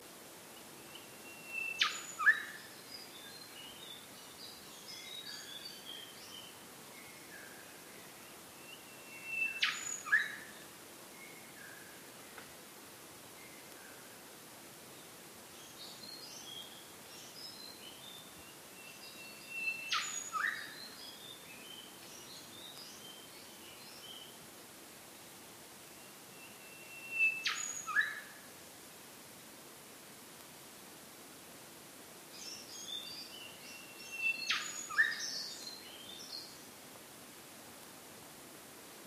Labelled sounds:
Yellow-throated Whistler (Pachycephala macrorhyncha)
- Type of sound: call, song
- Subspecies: calliope
- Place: Mt Laritame, Ossu, Baucau, East Timor
- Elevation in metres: 1280
- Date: 2008-05-17 09:00